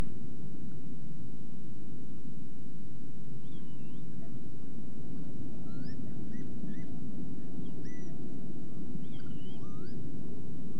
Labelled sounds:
Northern Lapwing (Vanellus vanellus)
- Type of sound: nocturnal flight call
- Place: Tacumshane, Wexford, County Wexford, Ireland
- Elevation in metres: 0
- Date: 2022-03-17 04:00